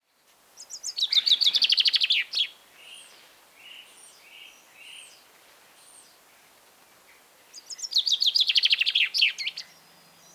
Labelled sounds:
Common Chaffinch (Fringilla coelebs)
- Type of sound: song
- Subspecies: coelebs
- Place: Montirat, Tarn, Occitanie, France
- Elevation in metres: 400
- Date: 2017-02-25 17:30